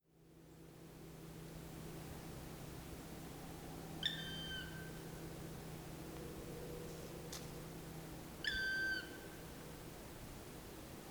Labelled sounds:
Black Woodpecker (Dryocopus martius)
- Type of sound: call
- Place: Naturpark Stromberg-Heuchelberg, Baden-Württemberg, Germany
- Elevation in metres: 300
- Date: 2017-01-21 16:30